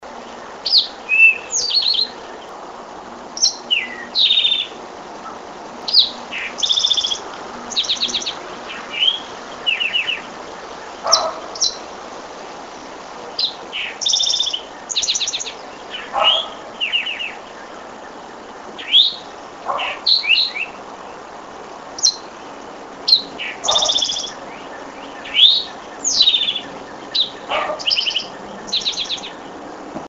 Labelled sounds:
Eastern Towhee (Pipilo erythrophthalmus)
- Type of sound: song
- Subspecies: erythrophthalmus
- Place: Knoxville, Tennessee, United States
- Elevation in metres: 100
- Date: 2009-05-27
- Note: A string of multiple songs from the same bird with the neighbors dog